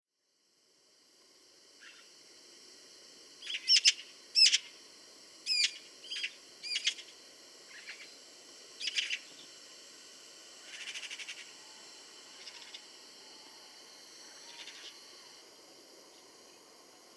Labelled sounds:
Eurasian Magpie (Pica pica)
- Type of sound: call
- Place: Källedalen, Fröstorp, Tibro, Västergötland, Sweden
- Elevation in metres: 140
- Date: 2018-07-14 05:07